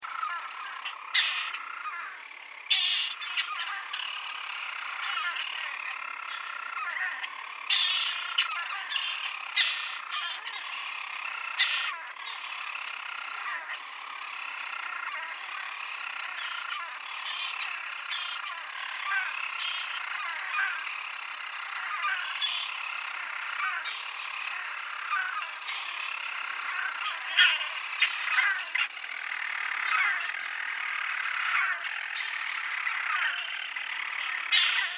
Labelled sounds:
European Storm Petrel (Hydrobates pelagicus)
- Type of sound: song
- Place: Montaña Clara, Lanzarote, Las Palmas, Canary Islands, Spain
- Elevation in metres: 200
- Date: 2021-06-11 02:00